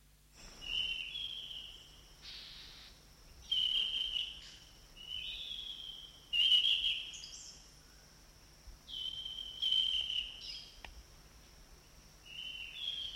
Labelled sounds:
Orange-sided Thrush (Geokichla peronii)
- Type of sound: song
- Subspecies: audacis
- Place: East Timor Melihara, near Los Palos, East Timor
- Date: 2005-05-14